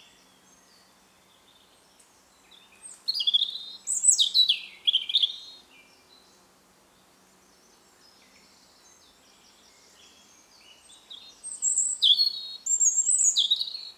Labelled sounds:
European Robin (Erithacus rubecula)
- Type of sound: song